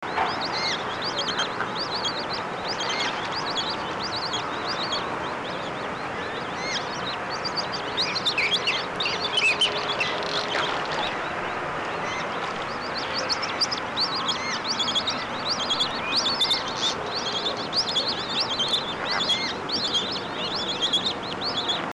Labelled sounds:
Andean Coot (Fulica ardesiaca)
- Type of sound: call
- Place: Huacarpay lake and wetlands - Cusco, Peru
- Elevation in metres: 3080
- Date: 2008-08-13 10:00
- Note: Several chicks calling after an adult that feeds them